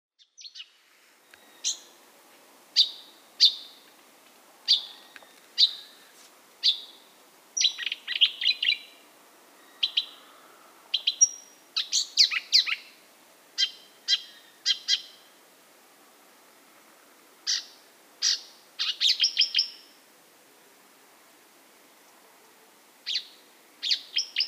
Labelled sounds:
Marsh Warbler (Acrocephalus palustris)
- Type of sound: song
- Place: Binnenveld, Wageningen, Netherlands
- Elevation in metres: 6
- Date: 2012-07-01 0:30
- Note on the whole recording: Particularly slow and clear song. Same ind as previous